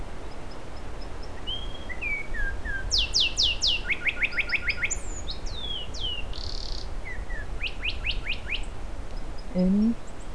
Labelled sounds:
Banded Wren (Thryophilus pleurostictus)
- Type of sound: song
- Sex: female, male
- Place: Santa Rosa National Park, Guanacaste, Costa Rica
- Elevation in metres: 300
- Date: 2003-05-16
- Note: Recorded from colour-banded pair ORA & bwGbwG after playback of male song. Male sings first then female. Original .wav file available (Fig 1g)